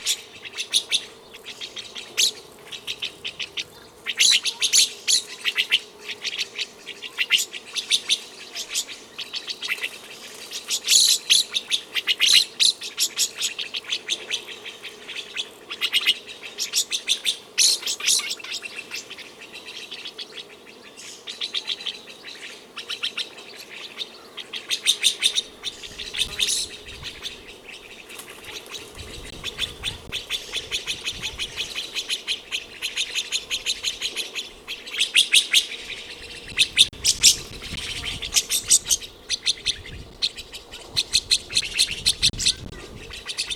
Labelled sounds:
Rosy Starling (Pastor roseus)